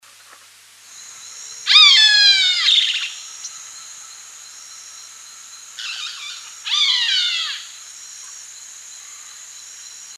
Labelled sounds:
Slender-billed Kite (Helicolestes hamatus)
- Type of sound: call
- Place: Rurrenabaque, Bolivia
- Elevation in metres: 250
- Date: 2005-12-29 8:00